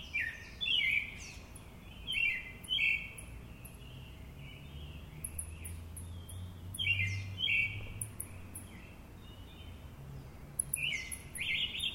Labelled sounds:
Black-billed Thrush (Turdus ignobilis)
- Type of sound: dawn song